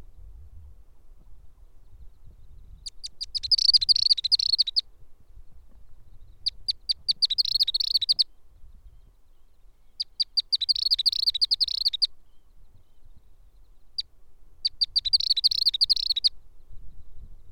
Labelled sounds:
Buff-winged Cinclodes (Cinclodes fuscus)
- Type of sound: song